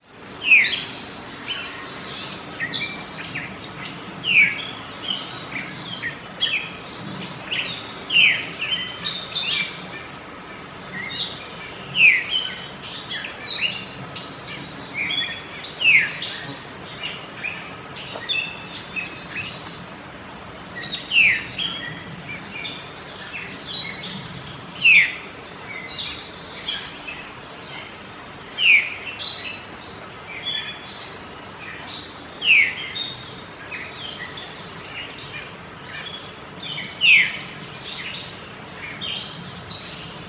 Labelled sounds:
Veery (Catharus fuscescens)
- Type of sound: call
- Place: White Clay Creek Preserve, Chester County, Pennsylvania, United States
- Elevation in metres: 40
- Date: 2016-06-21 08:12